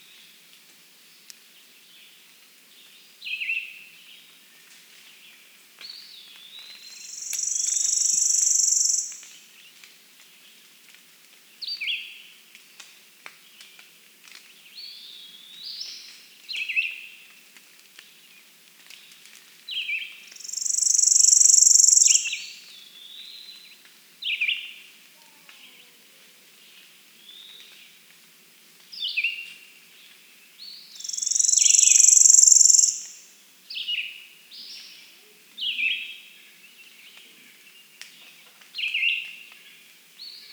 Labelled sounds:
Worm-eating Warbler (Helmitheros vermivorum)
- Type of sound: song